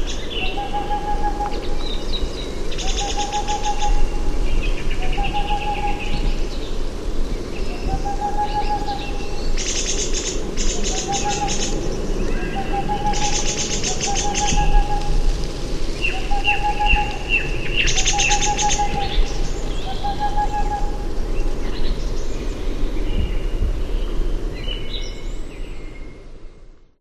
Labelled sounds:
Boreal Owl (Aegolius funereus)
- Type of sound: song